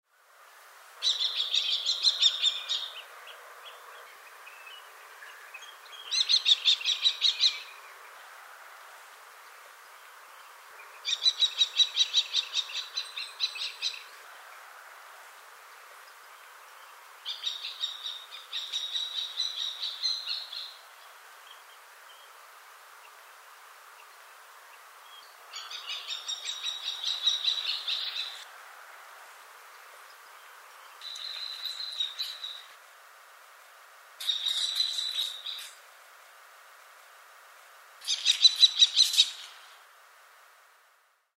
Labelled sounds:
Common Kestrel (Falco tinnunculus)
- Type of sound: call
- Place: Zoetermeerse Meerpolder, Stompwijk, ZH, Netherlands
- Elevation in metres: -5
- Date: 2012-08-01 06:15
- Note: Four birds flying around, probably only one calling. Amplified. [52.084, 4.459]